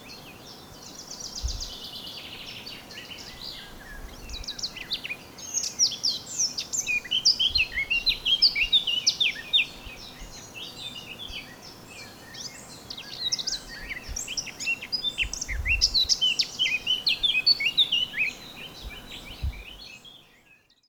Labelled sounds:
Eurasian Blackcap (Sylvia atricapilla)
- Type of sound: song